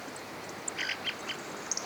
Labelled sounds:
Ring Ouzel (Turdus torquatus)
- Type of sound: flight call, various calls
- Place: Lège-Cap-Ferret, Gironde, Nouvelle-Aquitaine, France
- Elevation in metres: 10
- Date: 2019-10-22 09:00